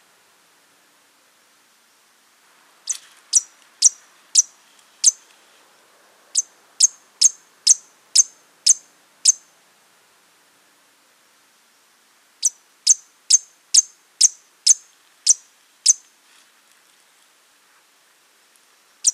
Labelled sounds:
Sparkling Violetear (Colibri coruscans)